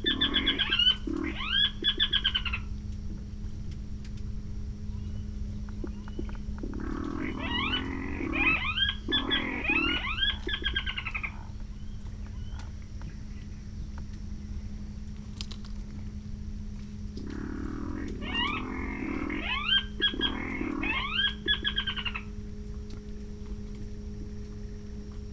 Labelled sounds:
Blackish Rail (Pardirallus nigricans)
- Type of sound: song